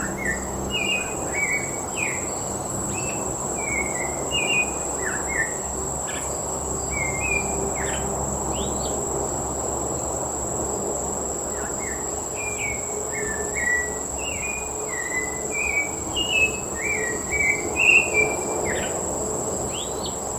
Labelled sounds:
Hauxwell's Thrush (Turdus hauxwelli)
- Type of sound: song